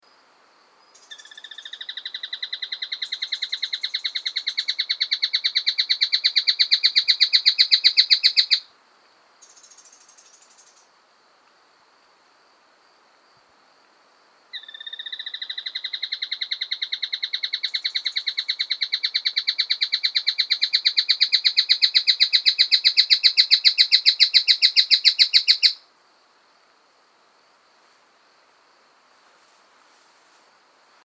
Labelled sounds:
Silvery-fronted Tapaculo (Scytalopus argentifrons)
- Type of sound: song
- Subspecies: chiriquensis
- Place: Cerro Colorado, Panama
- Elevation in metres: 1500
- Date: 2016-12-25